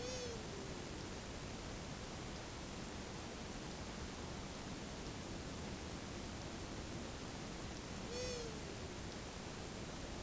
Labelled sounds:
Long-eared Owl (Asio otus)
- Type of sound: song